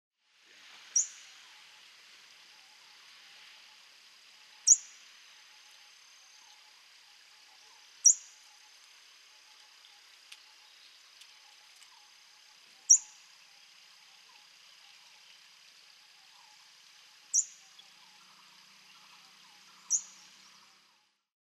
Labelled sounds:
Chestnut-headed Tesia (Cettia castaneocoronata)
- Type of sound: call
- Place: Mohan area, Corbett NP buffer zone, Uttarakhand, India
- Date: 2019-04-09 08:30